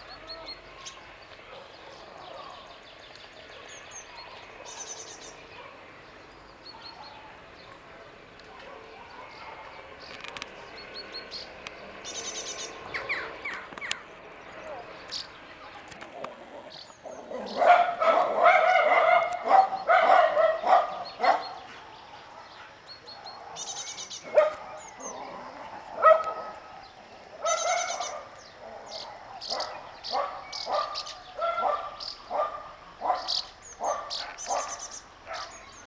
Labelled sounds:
Great Tit (Parus major)
- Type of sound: call